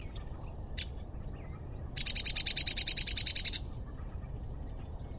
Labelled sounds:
Ladder-backed Woodpecker (Dryobates scalaris)
- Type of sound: call, song
- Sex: male
- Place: Cosoleacaque, Veracruz, Mexico
- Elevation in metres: 10
- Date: 2016-08-18 08:00